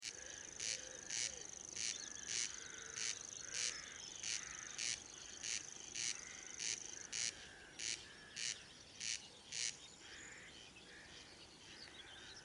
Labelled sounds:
Corn Crake (Crex crex)
- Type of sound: song
- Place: Arrondissement de Chalon-sur-Saône (near Saint-Maurice-en-Rivière), Saône-et-Loire, Bourgogne-Franche-Comté, France
- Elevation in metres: 170
- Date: 2021-06-26 06:00